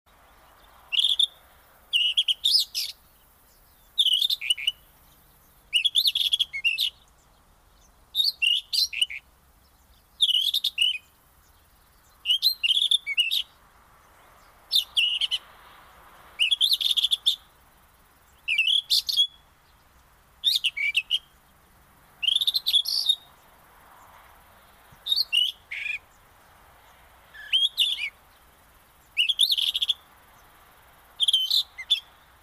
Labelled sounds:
Rufous-tailed Scrub Robin (Cercotrichas galactotes)
- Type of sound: song
- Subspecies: galactotes
- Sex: male
- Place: bollullos par del condado, huelva, andalucía, Spain
- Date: 2016-07-03
- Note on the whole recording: Parte 15 de 20. Sesión de canto 14 de un macho residente posado en un nogal. El hábitat consiste en una zona de olivos y viñas en secano